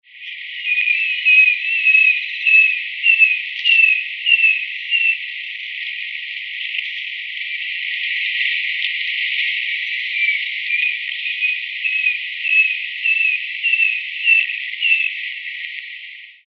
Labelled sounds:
Brushland Tinamou (Nothoprocta cinerascens)
- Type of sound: song
- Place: Charbonier, Finca de Don Conti, Cordoba, Argentina